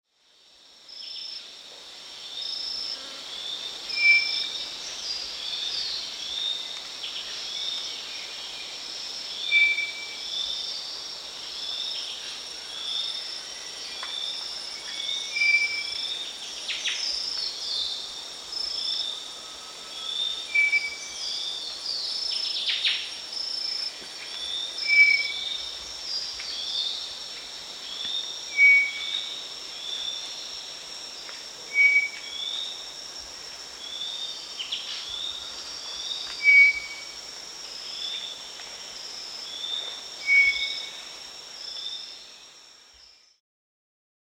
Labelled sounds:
Maroon-breasted Philentoma (Philentoma velata)
- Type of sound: song
- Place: Danum Valley, Sabah, Borneo, Malaysia
- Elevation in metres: 240